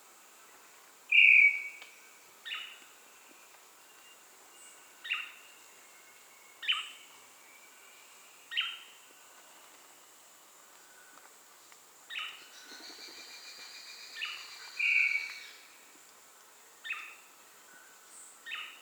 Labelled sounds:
Brown Tinamou (Crypturellus obsoletus)
- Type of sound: call